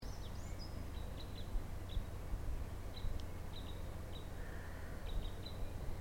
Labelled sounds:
Red Crossbill (Loxia curvirostra)
- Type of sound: flight call
- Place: Herford, Mozartstraße (near Herford), Detmold, Nordrhein-Westfalen, Germany
- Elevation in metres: 100
- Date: 2022-07-06 05:30
- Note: Several flight calls around 05:41 CEST